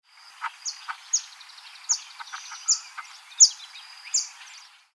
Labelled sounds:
Purple-banded Sunbird (Cinnyris bifasciatus)
- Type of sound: flight call
- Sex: male
- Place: Gembe Hills, Kenya
- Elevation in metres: 1350
- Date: 2017-11-28 10:00